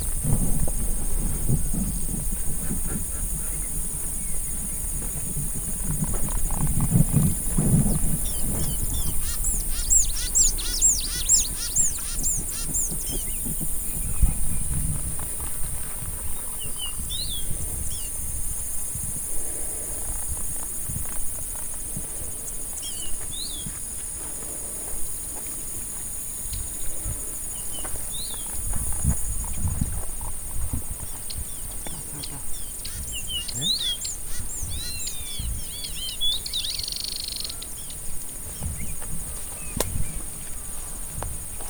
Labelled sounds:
Ibera Seedeater (Sporophila digiacomoi)
- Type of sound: song